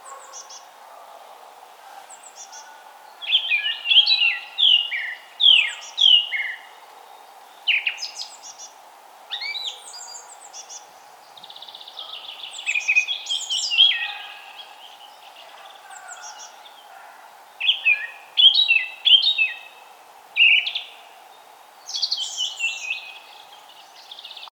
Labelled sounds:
Song Thrush (Turdus philomelos)
- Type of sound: song